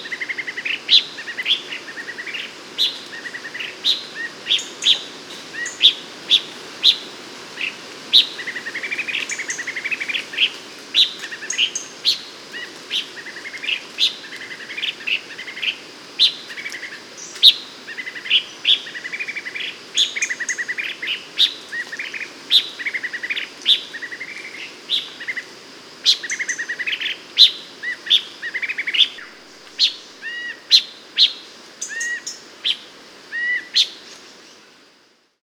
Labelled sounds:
Abbott's Babbler (Malacocincla abbotti)
- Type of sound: alarm call